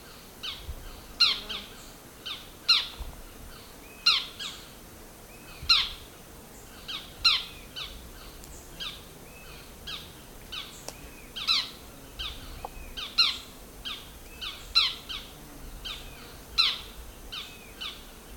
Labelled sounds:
Saffron-crested Tyrant-Manakin (Neopelma chrysocephalum)